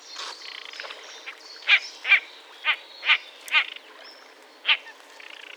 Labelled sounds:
Great Crested Grebe (Podiceps cristatus)
- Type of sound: alarm call
- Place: Les Bréviaires, Yvelines, Île-de-France, France
- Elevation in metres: 170
- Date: 2019-03-30 07:00